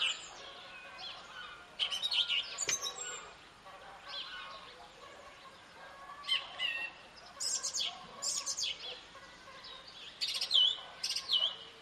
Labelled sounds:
Song Thrush (Turdus philomelos)
- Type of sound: song